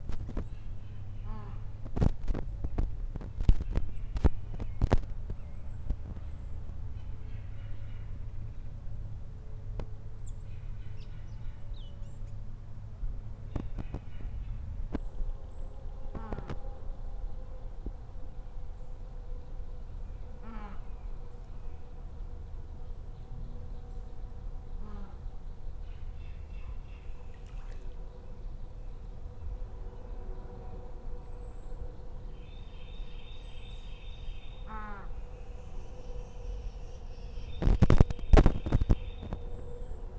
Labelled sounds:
American White Ibis (Eudocimus albus)
- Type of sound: call
- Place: Rookery Rd., St. Martin Parish, Louisiana, United States
- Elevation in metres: 0
- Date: 2024-02-20 12:30
- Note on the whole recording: Single bird foraging about 10 meters away in bayou, visible through the cypress knees. Recording modified by generating silence at 44 and 47 seconds to replace static. At 1:16 it flew a short distance as it made four more honks, and then made one more after it landed. Sunny, temp. in high 60s, wind calm